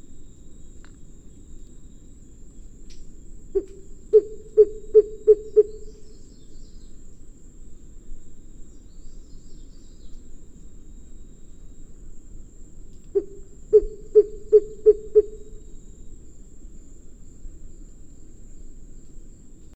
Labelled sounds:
Malagasy Coucal (Centropus toulou)
- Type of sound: song